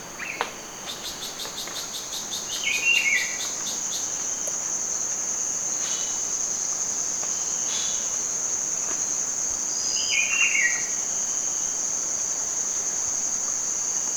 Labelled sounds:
Black-billed Peppershrike (Cyclarhis nigrirostris)
- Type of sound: song